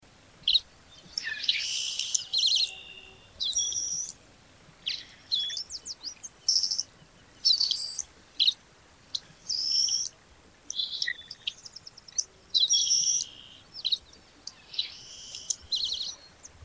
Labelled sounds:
Saltmarsh Sparrow (Ammospiza caudacuta)
- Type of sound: song
- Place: Barn Island Wildlife Management Area, New London Co., Connecticut, United States
- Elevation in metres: 0
- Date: 2010-05-08 10:00